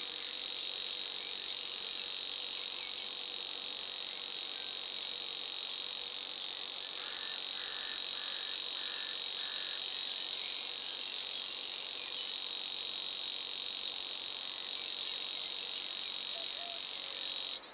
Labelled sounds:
Savi's Warbler (Locustella luscinioides)